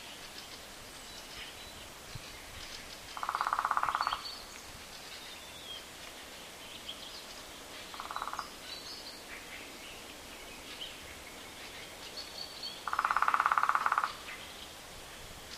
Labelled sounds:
Lesser Spotted Woodpecker (Dryobates minor)
- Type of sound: drumming